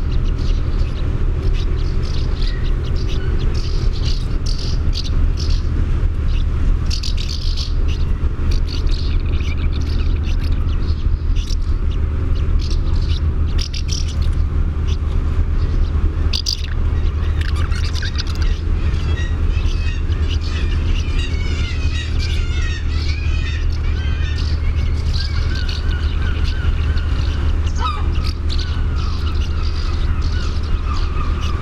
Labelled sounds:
Common House Martin (Delichon urbicum)